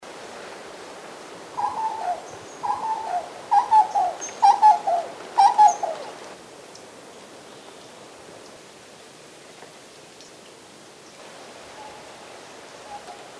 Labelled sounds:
White-throated Tapaculo (Scelorchilus albicollis)
- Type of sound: song, subsong
- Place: Parque Nacional La Campana, sector Granizo, Olmué, Quillota, Valparaíso, Chile
- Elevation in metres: 520
- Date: 2022-07-09 10:50
- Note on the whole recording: DCB 845-5, natural and after play-back